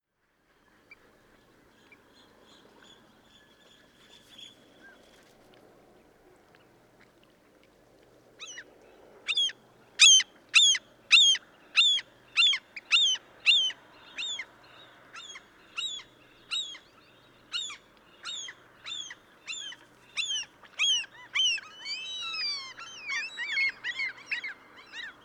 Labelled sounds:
Common Gull (Larus canus)
- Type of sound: alarm call, call, flight call, song
- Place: Holm, Øksnes, Nordland, Norway
- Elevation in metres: 0
- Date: 2021-06-12 16:30